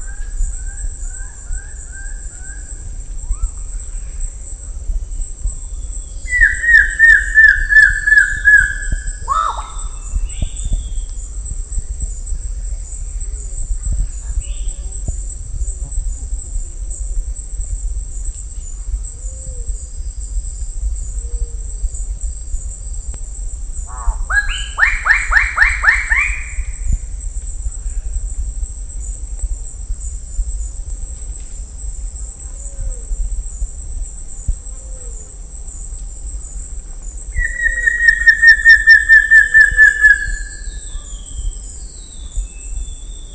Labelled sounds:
Lesser Bird-of-paradise (Paradisaea minor)
- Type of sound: song
- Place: Nimbokrang, Papua, Indonesia
- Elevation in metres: 70
- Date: 2017-10-07 09:00